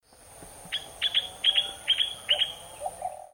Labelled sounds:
White-browed Bulbul (Pycnonotus luteolus)
- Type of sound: call
- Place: Ernakulam, Kerala, India
- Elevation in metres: 20
- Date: 2016-09-18 08:00
- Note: saw a bird during the last visit